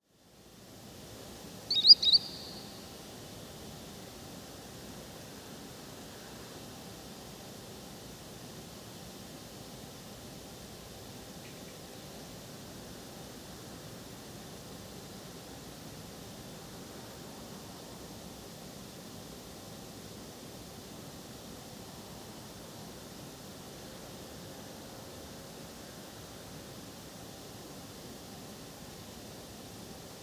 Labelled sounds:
Green Sandpiper (Tringa ochropus)
- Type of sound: nocturnal flight call
- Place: Tarnos, Landes, Nouvelle-Aquitaine, France
- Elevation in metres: 40
- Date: 2020-07-30 05:15
- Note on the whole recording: Calls at : 0:01; 0:35; 1:10 Filters used : high pass filter : 1000 kHz - 12 dB, amplify : 15dB, fade in, fade out